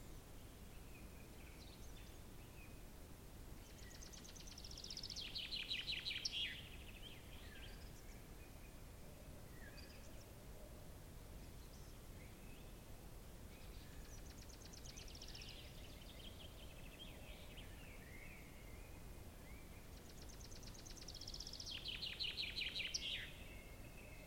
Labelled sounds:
Common Chaffinch (Fringilla coelebs)
- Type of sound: song